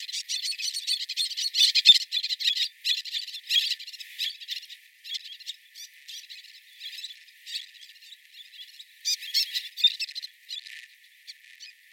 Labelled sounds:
Little Tern (Sternula albifrons)
- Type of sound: call, flight call
- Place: 蘭陽溪口, Taiwan
- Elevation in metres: 0
- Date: 2023-04-30 12:37